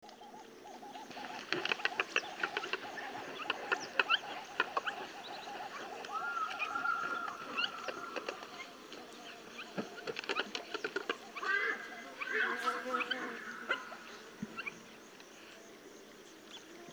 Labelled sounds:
Marabou Stork (Leptoptilos crumenifer)
- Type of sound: claquements becs
- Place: Velingara, Kolda, Senegal
- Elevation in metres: 70
- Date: 2007-02-05 18:00